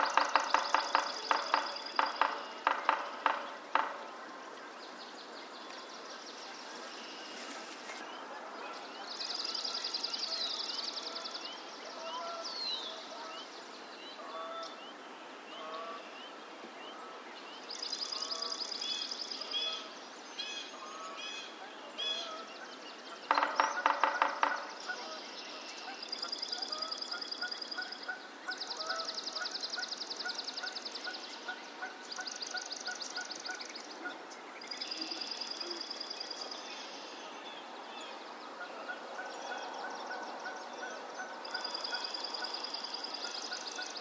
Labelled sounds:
Yellow-bellied Sapsucker (Sphyrapicus varius)
- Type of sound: drumming